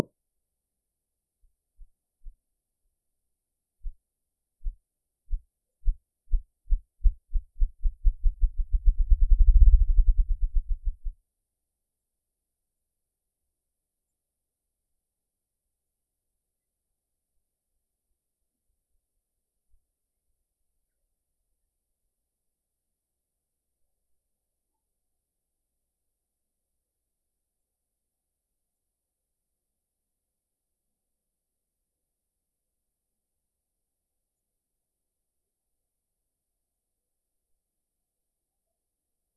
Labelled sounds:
Ruffed Grouse (Bonasa umbellus)
- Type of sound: drumming
- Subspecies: yukonensis
- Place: Yukon, Unorganized (near Beaver Creek), Yukon, Yukon Territory, Canada
- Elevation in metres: 700
- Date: 2017-06-07 02:45
- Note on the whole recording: Lowpass filtered. Drums at 0:01 and 4:33